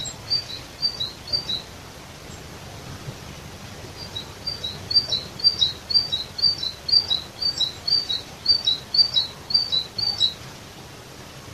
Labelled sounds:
Great Tit (Parus major)
- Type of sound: song